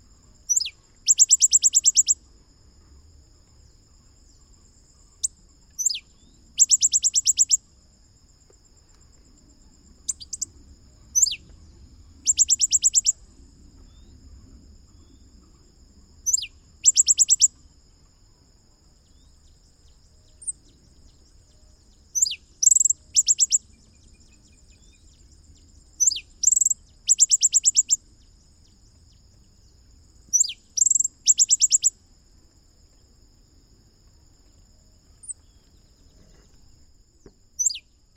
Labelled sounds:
Black-chested Sparrow (Peucaea humeralis)
- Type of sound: song